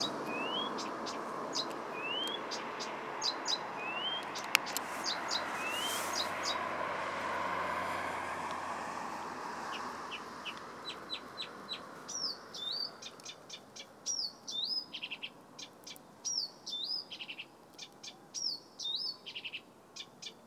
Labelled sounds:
Blyth's Reed Warbler (Acrocephalus dumetorum)
- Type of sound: song
- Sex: male
- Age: adult
- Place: Vestbyen, Hamar, Innlandet, Norway
- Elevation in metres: 140
- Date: 2022-06-25 01:55